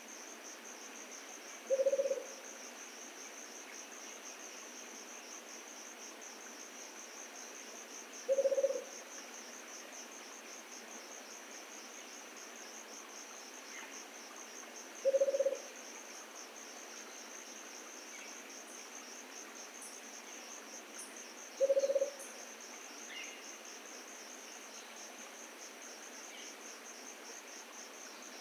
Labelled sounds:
Rufous-capped Motmot (Baryphthengus ruficapillus)
- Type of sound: song